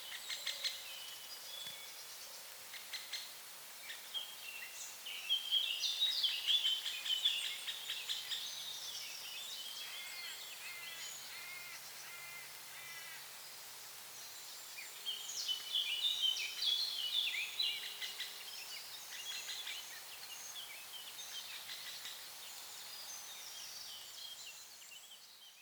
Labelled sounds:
Middle Spotted Woodpecker (Dendrocoptes medius)
- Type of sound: call